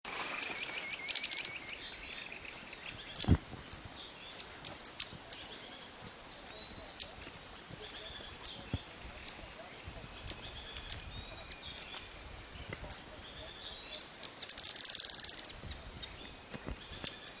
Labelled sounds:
Hooded Tanager (Nemosia pileata)
- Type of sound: call, song
- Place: Viçosa, Minas Gerais, Brazil
- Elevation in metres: 800
- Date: 2013-07-27 11:00